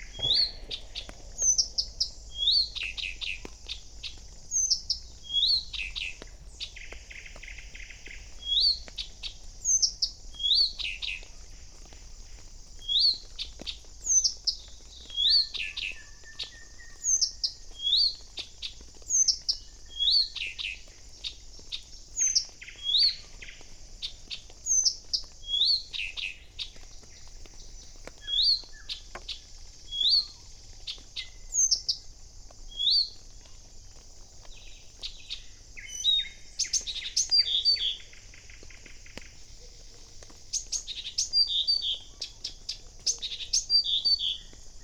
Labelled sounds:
Blyth's Reed Warbler (Acrocephalus dumetorum)
- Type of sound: song